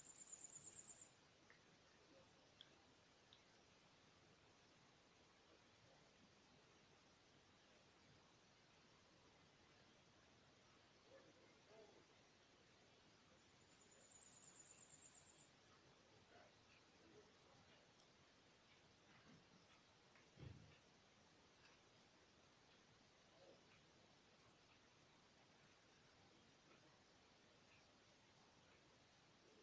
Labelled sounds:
Common Firecrest (Regulus ignicapilla)
- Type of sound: song